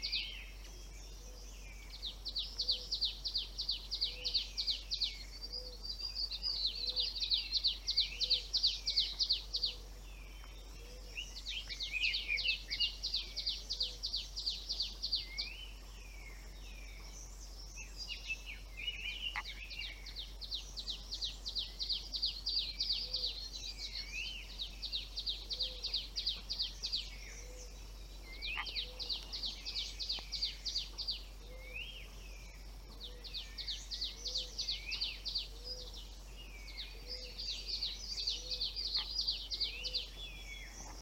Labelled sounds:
Black-eared Shrike-babbler (Pteruthius melanotis)
- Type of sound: song